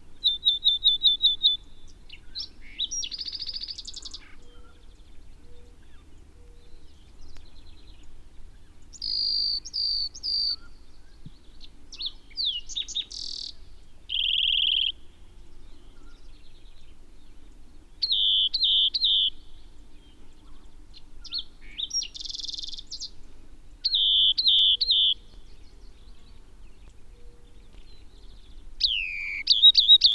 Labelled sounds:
Rock Wren (Salpinctes obsoletus)
- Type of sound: song